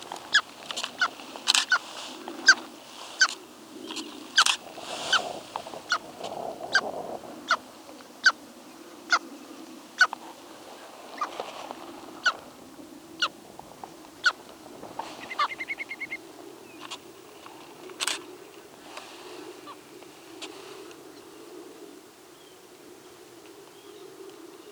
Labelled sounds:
Parasitic Jaeger (Stercorarius parasiticus)
- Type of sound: alarm call
- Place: Eastern Region, Iceland
- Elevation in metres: 10
- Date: 2018-08-02 20:00